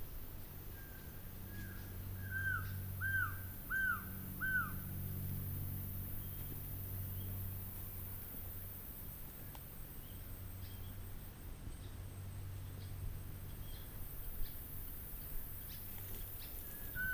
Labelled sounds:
Black-throated Trogon (Trogon rufus)
- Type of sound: song